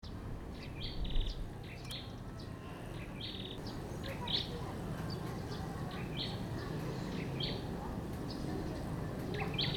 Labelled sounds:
Olive-backed Tailorbird (Orthotomus sepium)
- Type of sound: song
- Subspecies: sepium
- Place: Jimbaran, Badung, Bali, Indonesia
- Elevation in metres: 10
- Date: 2014-10-07 11:30